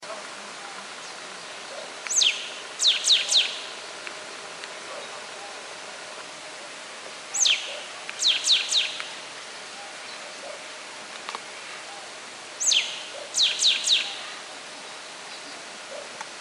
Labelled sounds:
Rusty Sparrow (Aimophila rufescens)
- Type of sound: song
- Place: Tacámbaro, Michoacán, Mexico
- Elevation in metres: 1500
- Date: 2012-08-23 10:13